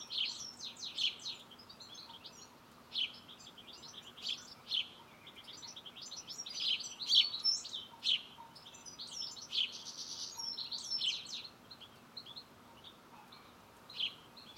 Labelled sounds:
House Sparrow (Passer domesticus)